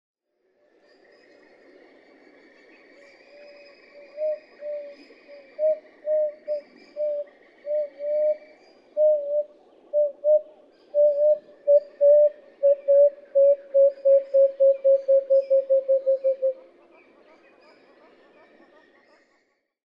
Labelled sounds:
Emerald-spotted Wood Dove (Turtur chalcospilos)
- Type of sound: song
- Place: Roy's Rest Camp, Namibia
- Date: 2016-11-22 6:00